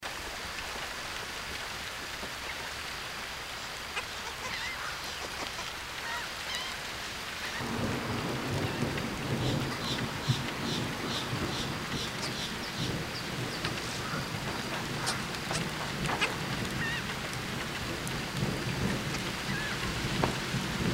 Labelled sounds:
Black Skimmer (Rynchops niger)
- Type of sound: call
- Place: Fred Howard Park, Tarpon Springs, Pinellas, Florida, United States
- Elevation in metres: 0
- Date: 2013-04-05 09:00
- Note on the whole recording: Several birds coming and going from a large group on the shoreline